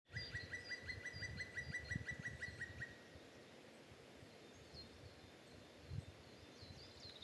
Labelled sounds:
Black Woodpecker (Dryocopus martius)
- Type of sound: song
- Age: adult
- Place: San Giovanni in Fiore, Province of Cosenza, Calabria, Italy
- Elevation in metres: 1500
- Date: 2023-04-18 16:15